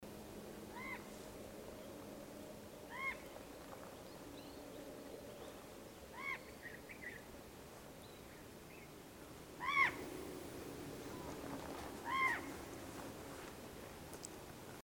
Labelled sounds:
Fan-tailed Raven (Corvus rhipidurus)
- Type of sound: call
- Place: Tanomah, Aseer Province, Saudi Arabia
- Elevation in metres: 2300
- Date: 2014-01-25 06:30